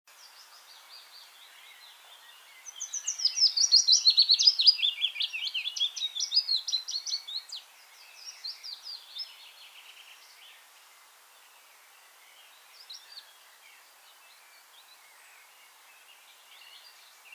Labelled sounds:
Willow Warbler (Phylloscopus trochilus)
- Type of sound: song
- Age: adult
- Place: D, NW, LEV, Opladen. Imbacher Weg, Garten und Gartenbrachen, Germany
- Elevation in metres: 80
- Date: 2021-04-30 10:51